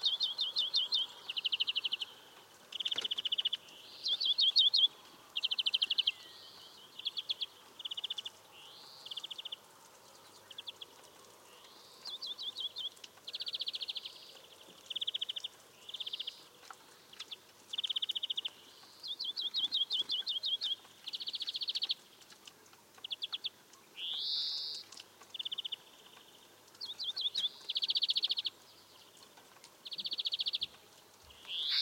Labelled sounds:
European Greenfinch (Chloris chloris)
- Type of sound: song